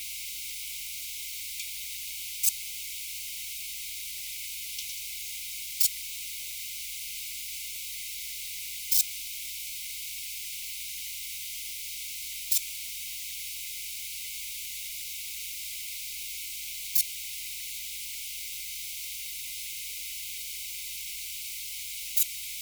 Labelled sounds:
Maquis Bush-cricket (Rhacocleis silvestrii)
- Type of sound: calling song